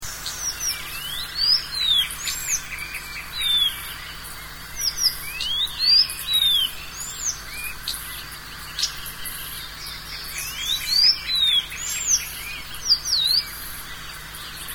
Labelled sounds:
Azure-shouldered Tanager (Thraupis cyanoptera)
- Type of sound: dawn song
- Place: Parque do Zizo, Sao Paulo State, Brazil
- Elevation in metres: 630
- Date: 2005-11-20 6:10